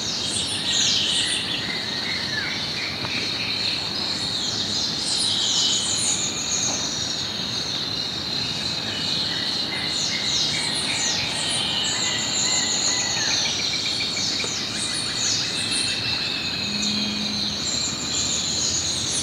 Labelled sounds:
Rufous-tailed Foliage-gleaner (Anabacerthia ruficaudata)
- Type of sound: song